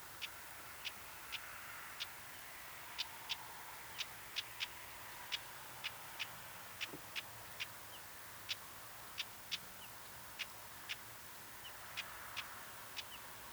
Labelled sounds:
Booted Warbler (Iduna caligata)